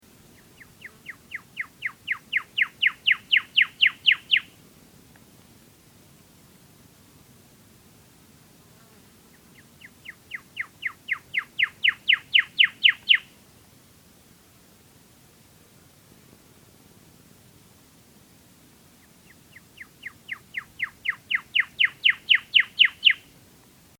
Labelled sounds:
Gilbert's Whistler (Pachycephala inornata)
- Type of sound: song
- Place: Paynes Find, Western Australia, Australia
- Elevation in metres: 400
- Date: 2013-11-09 06:26